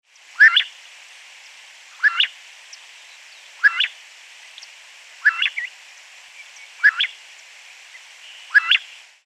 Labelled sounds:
Elegant Crested Tinamou (Eudromia elegans)
- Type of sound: song
- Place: Piedra Parada, Chubut, Argentina
- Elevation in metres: 450
- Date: 1999-07-09